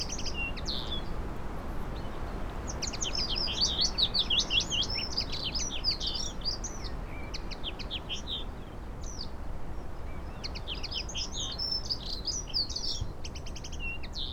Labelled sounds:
Willow Warbler (Phylloscopus trochilus)
- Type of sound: song
- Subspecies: trochilus
- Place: Ryedale District (near Helperthorpe), North Yorkshire, England, United Kingdom
- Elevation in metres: 80
- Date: 0020-04-19 07:02